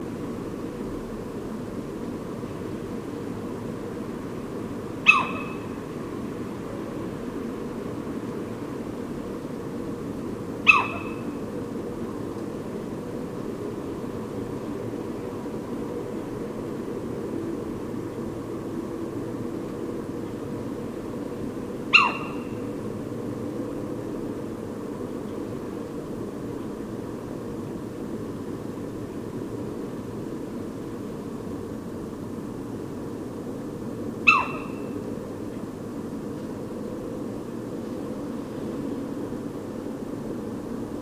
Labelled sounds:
Little Owl (Athene noctua)
- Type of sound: call
- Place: Driel, Overbetuwe, Gelderland, Netherlands
- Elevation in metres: 10
- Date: 2017-11-07 20:00